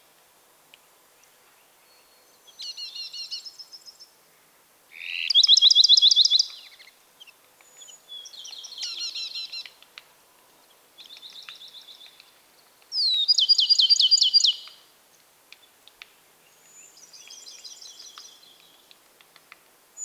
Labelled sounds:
Bachman's Sparrow (Peucaea aestivalis)
- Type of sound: song